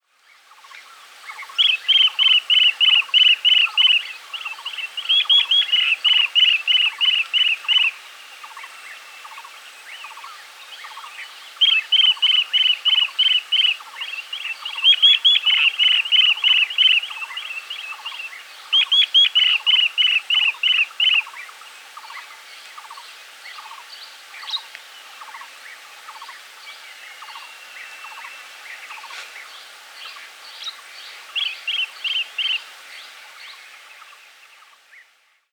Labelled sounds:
Chestnut-headed Bee-eater (Merops leschenaulti)
- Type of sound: call
- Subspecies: leschenaulti
- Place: KM34.5 Ridge Fork, Doi Inthanon National Park, Thailand
- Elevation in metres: 1600
- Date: 2021-03-25 12:10